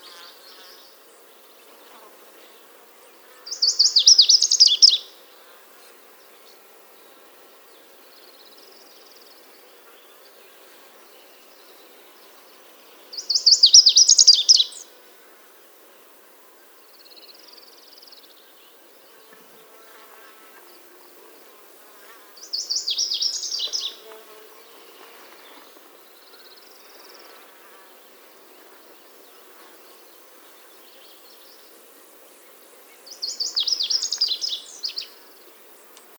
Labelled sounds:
Lazuli Bunting (Passerina amoena)
- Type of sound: song